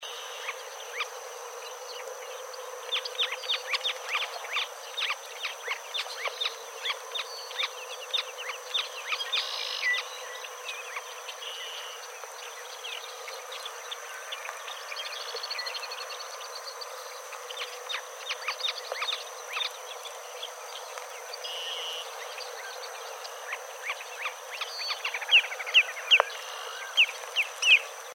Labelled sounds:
Semipalmated Plover (Charadrius semipalmatus)
- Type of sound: call
- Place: United States Welsh, Vermilion Par., LA, United States
- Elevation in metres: 15
- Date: 2010-05-02 08:55